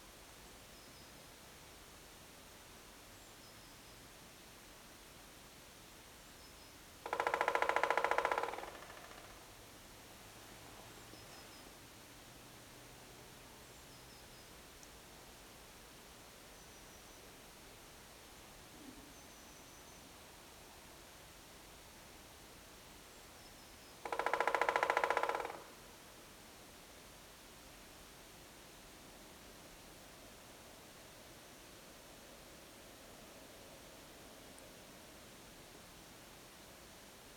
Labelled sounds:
Eurasian Three-toed Woodpecker (Picoides tridactylus)
- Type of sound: drumming